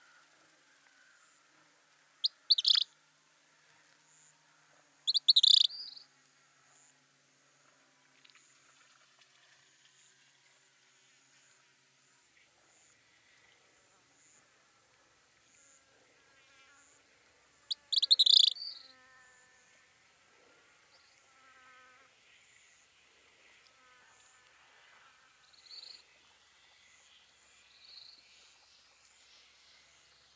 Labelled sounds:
Grey Kingbird (Tyrannus dominicensis)